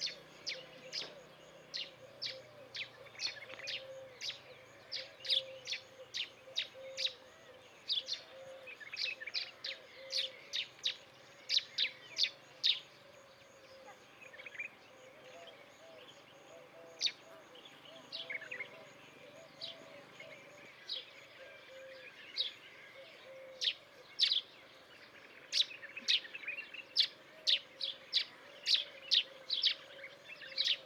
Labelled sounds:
Dead Sea Sparrow (Passer moabiticus)
- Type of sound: song